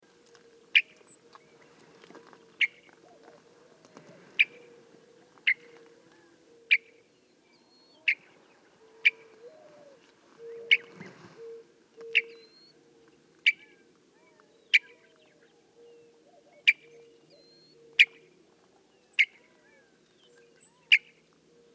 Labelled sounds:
Western Meadowlark (Sturnella neglecta)
- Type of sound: call, song
- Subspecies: neglecta
- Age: adult
- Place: San Simon Cienega, Cochise County, Arizona, United States
- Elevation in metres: 1100
- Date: 2020-03-17 07:17
- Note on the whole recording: first from a 2 m shrub, then on an earthen dike; flew off with a loud, clear wew call; wintering bird; then, interval shortened at 2:14, two other birds with like a complex song when there was a physical altercation in flight and chase in flight, unfortunately with Abert's Towhee overlay; clear call is Teer of Pieplow, which he mentions is often given before complex song (which is often given in flight, as here); (interesting these being given by wintering birds)